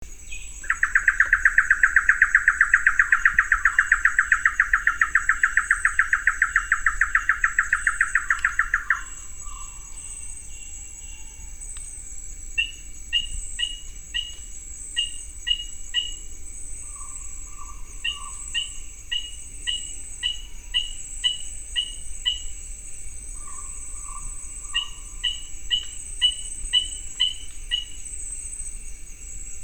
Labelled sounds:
Greater Racket-tailed Drongo (Dicrurus paradiseus)
- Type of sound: call
- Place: Paikul Village, Melauli, Goa, India
- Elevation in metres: 100
- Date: 2010-05-07 08:00